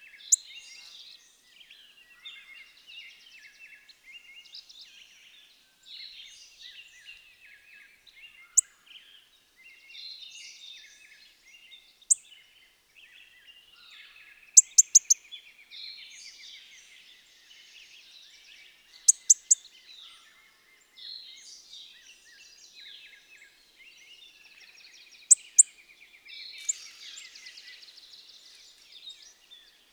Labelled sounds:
Red-headed Tanager (Piranga erythrocephala)
- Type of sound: call
- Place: Cerro La Bufa, San Sebastián del Oeste, Jalisco, Mexico
- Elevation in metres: 2500
- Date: 2015-05-26 07:00
- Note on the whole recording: natural vocalizations; calls from a small flock of birds moving at mid-height through oak forest with some pines